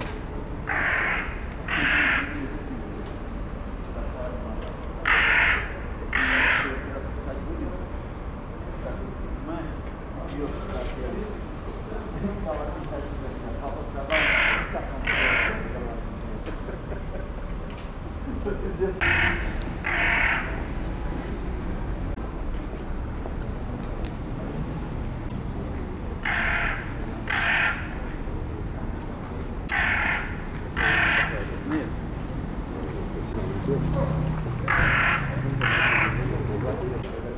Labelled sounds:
Hooded Crow (Corvus cornix)
- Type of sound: alarm call